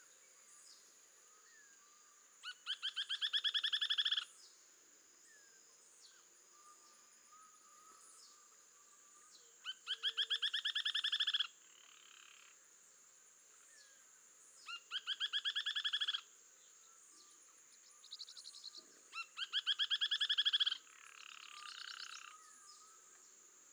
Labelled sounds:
Cinereous-breasted Spinetail (Synallaxis hypospodia)
- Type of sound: song